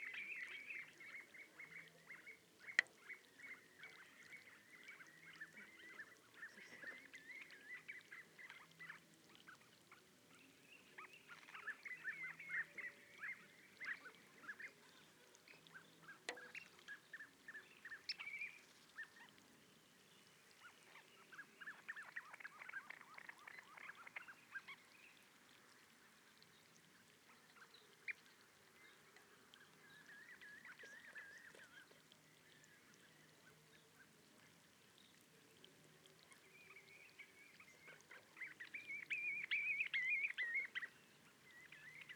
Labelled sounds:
Common Ringed Plover (Charadrius hiaticula)